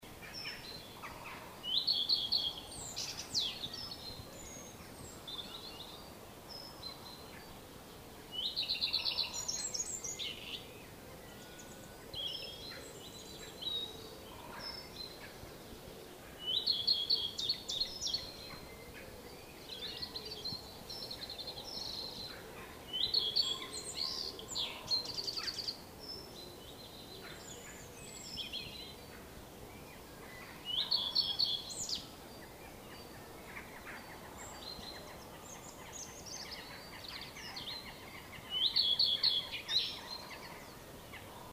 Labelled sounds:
Common Redstart (Phoenicurus phoenicurus)
- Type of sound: song
- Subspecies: phoenicurus
- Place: Beacon Hill, Northumberland, United Kingdom
- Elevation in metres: 186
- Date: 2011-04-20 10:00